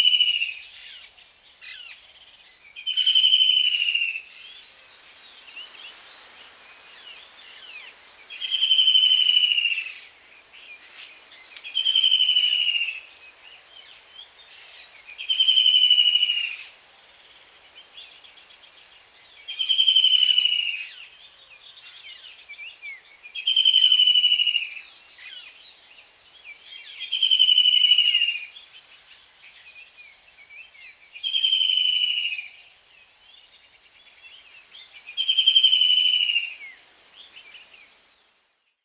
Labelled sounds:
White-throated Kingfisher (Halcyon smyrnensis)
- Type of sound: call